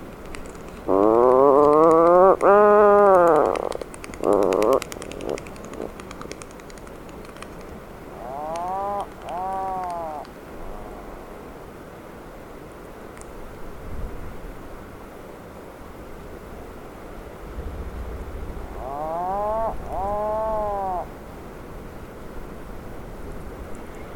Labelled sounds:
Atlantic Puffin (Fratercula arctica)
- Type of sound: call